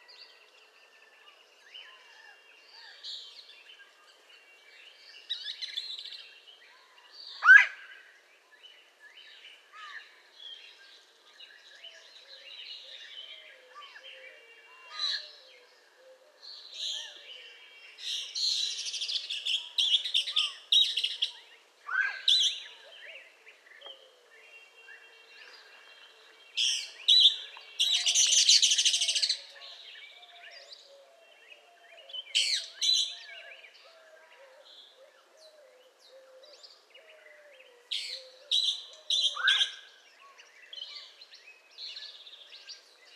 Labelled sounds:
Thick-billed Kingbird (Tyrannus crassirostris)
- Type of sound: call